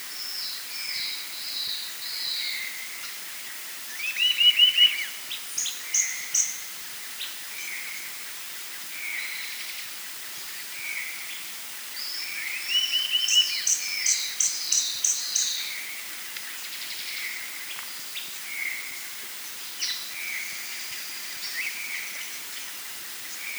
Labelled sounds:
Sibilant Sirystes (Sirystes sibilator)
- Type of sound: song